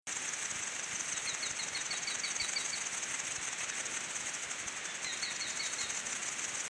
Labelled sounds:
Rufous-thighed Hawk (Accipiter erythronemius)
- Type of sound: call
- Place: Eldorado, Misiones, Argentina
- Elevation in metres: 173
- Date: 2007-01-11 08:00
- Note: Female, by the nest